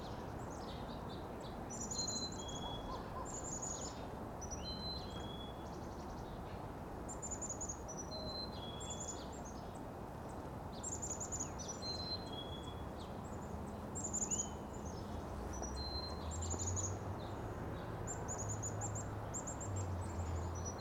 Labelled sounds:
Black-capped Chickadee (Poecile atricapillus)